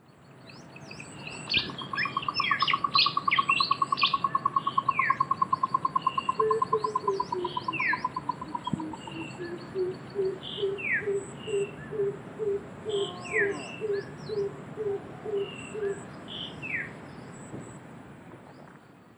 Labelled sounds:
Greater Coucal (Centropus sinensis)
- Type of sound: song
- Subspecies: intermedius
- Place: Muang Champasak (lake), Champasak, Laos
- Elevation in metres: 100
- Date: 2020-08-23 07:30